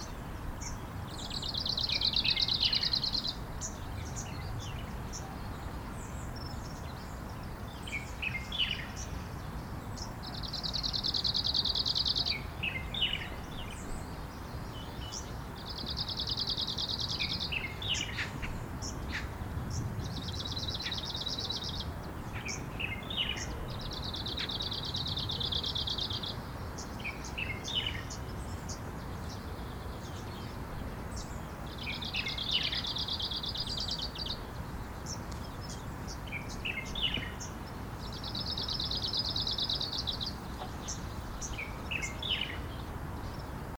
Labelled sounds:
Arctic Warbler (Phylloscopus borealis)